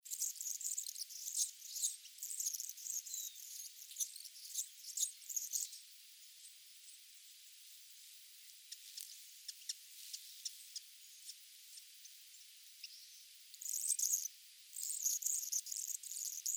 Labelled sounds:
Anna's Hummingbird (Calypte anna)
- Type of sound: call, song
- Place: Portal, Arizona, United States
- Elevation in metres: 1400
- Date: 2010-09-03 07:09
- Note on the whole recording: song of immature male (and chase calls) given on the wintering grounds